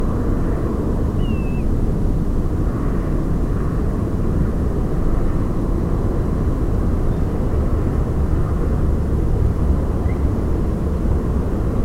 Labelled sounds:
Grey Plover (Pluvialis squatarola)
- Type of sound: nocturnal flight call
- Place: Pinneberg (near Elmshorn), Schleswig-Holstein, Germany
- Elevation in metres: 10
- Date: 2019-08-26 00:00